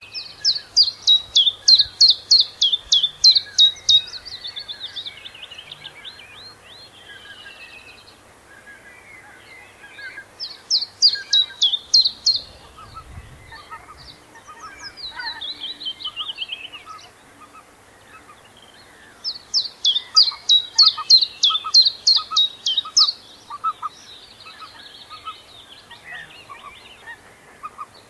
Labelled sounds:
Common Chiffchaff (Phylloscopus collybita)
- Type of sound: song
- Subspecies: abietinus
- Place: Matsalu, Lihula Parish, Lääne County, Estonia
- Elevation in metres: 20
- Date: 2008-05-01 07:00